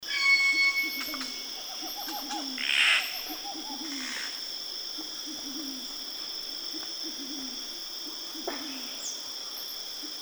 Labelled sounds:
Hooded Pitohui (Pitohui dichrous)
- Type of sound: call
- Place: Keki Lodge area, Madang Province, Papua New Guinea
- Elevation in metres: 900
- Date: 2015-08-02 13:06
- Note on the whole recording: Several birds, at least three, chasing each other around and interacting in mid canopy. Giving various calls whilst doing so